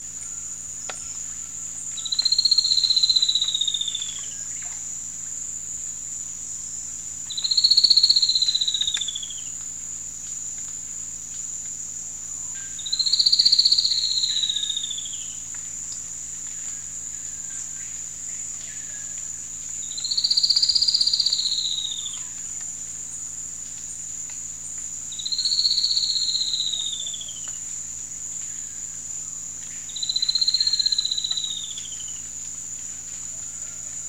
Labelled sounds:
Spot-winged Antbird (Myrmelastes leucostigma)
- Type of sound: song
- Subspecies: subplumbeus
- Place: La Selva lodge, Napo, Ecuador
- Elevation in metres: 200
- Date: 1992-12-25
- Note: ID certainty 80%. (Archiv. tape 35 side A track 28 seq. A)